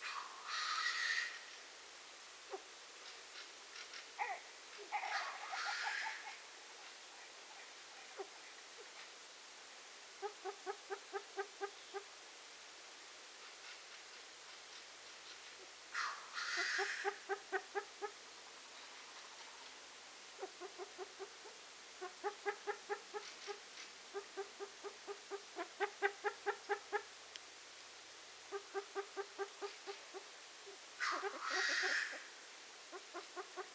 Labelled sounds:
Black Grouse (Lyrurus tetrix)